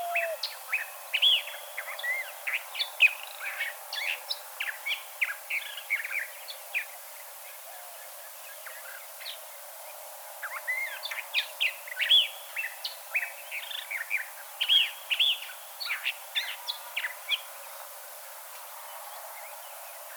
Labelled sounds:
Ocellated Thrasher (Toxostoma ocellatum)
- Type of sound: song